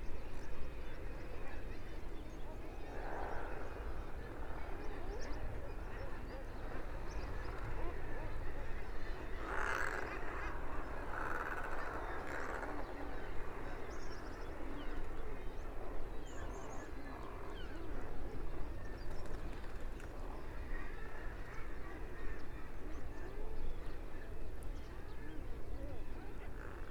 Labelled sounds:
Razorbill (Alca torda)
- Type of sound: call